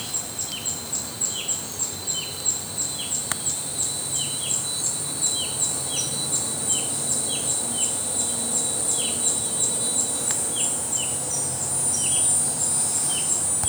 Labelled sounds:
Guatemalan Tyrannulet (Zimmerius vilissimus)
- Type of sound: call
- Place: Cascadas de Don Juan, Jujutla, Ahuachapan, El Salvador
- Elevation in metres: 950
- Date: 2024-03-15 08:30